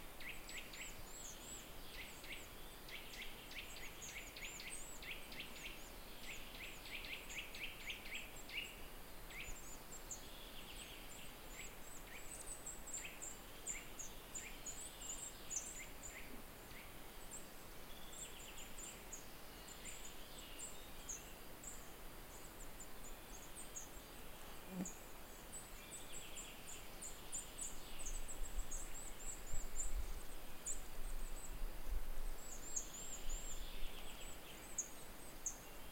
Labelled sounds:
Eurasian Nuthatch (Sitta europaea)
- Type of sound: call